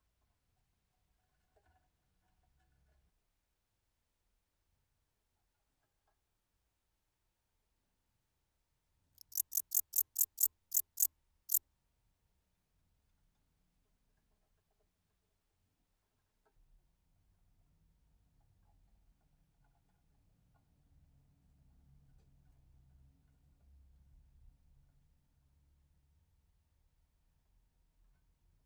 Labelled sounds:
Apennine Saddle Bush-cricket (Ephippiger perforatus)
- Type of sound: calling song